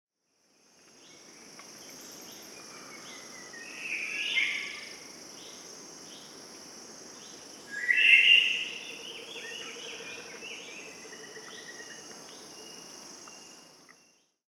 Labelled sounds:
Black-capped Lory (Lorius lory)
- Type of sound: call
- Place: Kota Waisai, Kabupaten Raja Ampat, Papua Barat, Indonesia
- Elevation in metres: 30
- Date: 2019-08-27 07:00